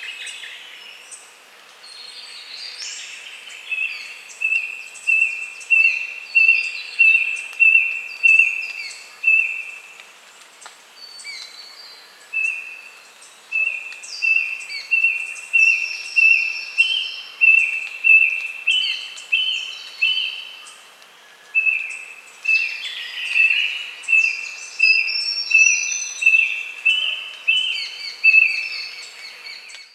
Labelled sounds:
Brush Cuckoo (Cacomantis variolosus)
- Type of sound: song